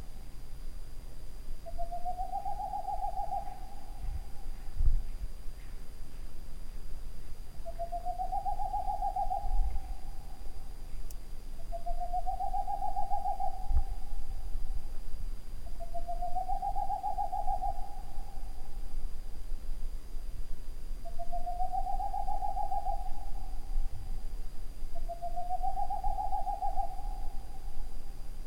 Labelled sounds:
Boreal Owl (Aegolius funereus)
- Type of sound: song